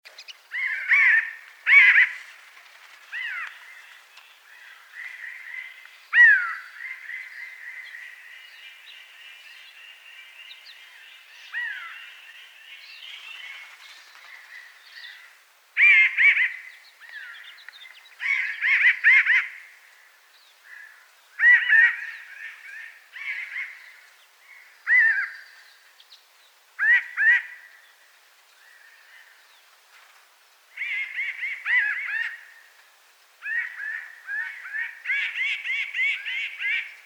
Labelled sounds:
Pinyon Jay (Gymnorhinus cyanocephalus)
- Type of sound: call
- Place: La Corona Arriba, Sierra San Pedro Martir, Baja California, Mexico
- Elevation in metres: 2200
- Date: 2001-06-14 18:30